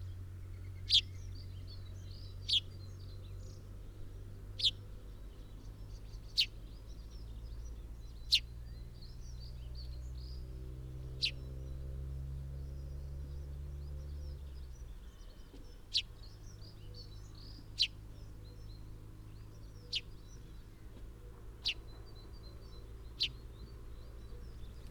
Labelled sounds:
Eurasian Tree Sparrow (Passer montanus)
- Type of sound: call